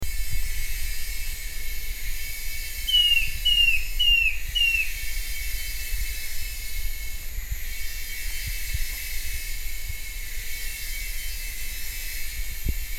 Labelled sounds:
Blue-lored Antbird (Percnostola immaculata)
- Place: Colombia El canon del Rio Claro, Antioquia, Colombia
- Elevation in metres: 600
- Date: 2008-02-05 09:10